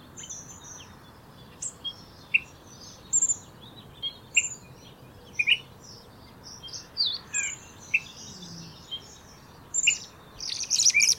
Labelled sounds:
Ash-throated Flycatcher (Myiarchus cinerascens)
- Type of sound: call